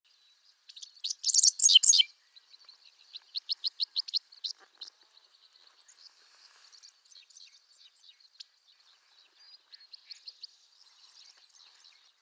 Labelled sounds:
Dickcissel (Spiza americana)
- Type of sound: call, song
- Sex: female, male
- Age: adult
- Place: Prairie State Park, MO, United States
- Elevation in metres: 260
- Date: 2023-05-08 18:57
- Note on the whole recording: pair, male singing from a meter up on a stalk, the female calling from the bison-proof fence, especially 1:12 to the end